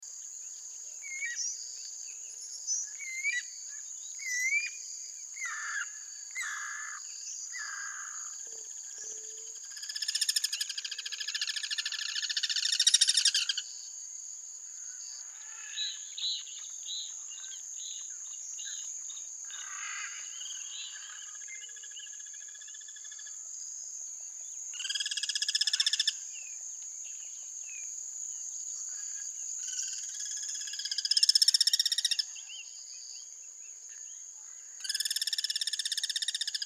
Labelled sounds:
Guira Cuckoo (Guira guira)
- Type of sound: call, song
- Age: adult
- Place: Barba Azul Nature Reserve, Beni, Bolivia
- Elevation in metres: 150
- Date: 2021-11-12 06:37
- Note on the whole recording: one song and a series of trill calls